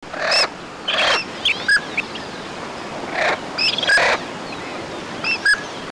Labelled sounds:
Yellow-billed Pintail (Anas georgica)
- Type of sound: call
- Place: Huacarpay lake and wetlands - Cusco, Peru
- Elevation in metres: 3080
- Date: 2008-02-03 07:00
- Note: Quacks and 'songs' from an displaying individual